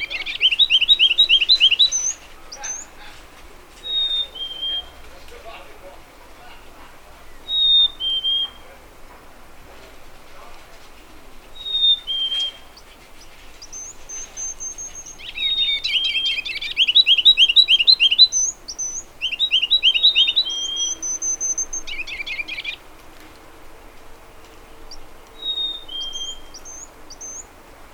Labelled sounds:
Ruby-crowned Kinglet (Corthylio calendula)
- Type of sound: song